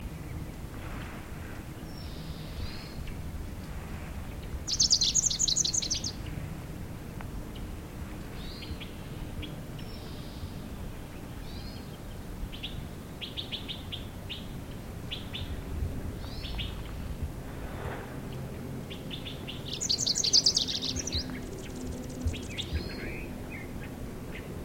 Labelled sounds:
Rufous-crowned Sparrow (Aimophila ruficeps)
- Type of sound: song
- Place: Rubio Canyon, Altadena, San Gabriel Mountains, Los Angeles County, California, United States
- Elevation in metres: 550
- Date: 2017-02-02 07:58